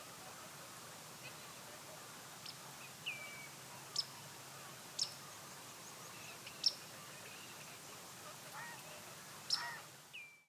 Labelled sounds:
Pied Kingfisher (Ceryle rudis)
- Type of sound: call